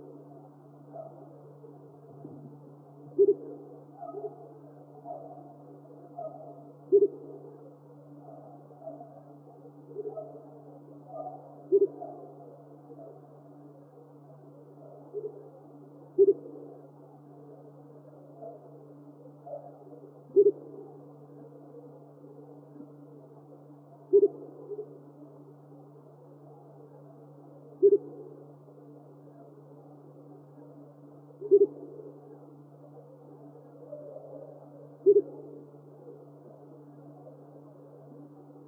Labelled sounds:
Andean Motmot (Momotus aequatorialis)
- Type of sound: song